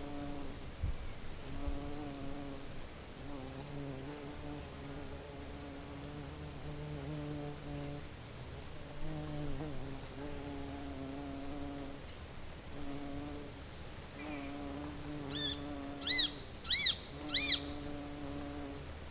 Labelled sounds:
Roadside Hawk (Rupornis magnirostris)
- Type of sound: song